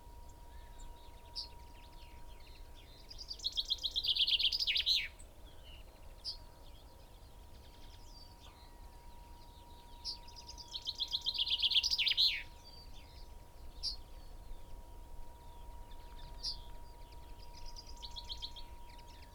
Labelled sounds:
Common Chaffinch (Fringilla coelebs)
- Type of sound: song